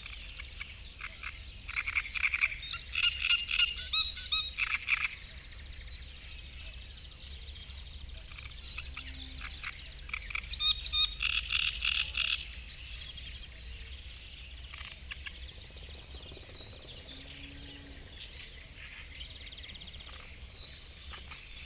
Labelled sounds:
Marsh Frog (Pelophylax ridibundus)
- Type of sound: advertisement call